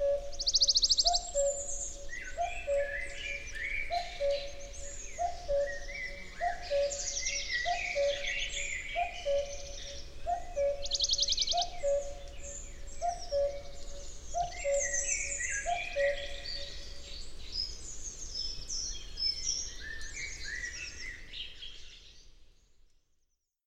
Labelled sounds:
Common Cuckoo (Cuculus canorus)
- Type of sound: song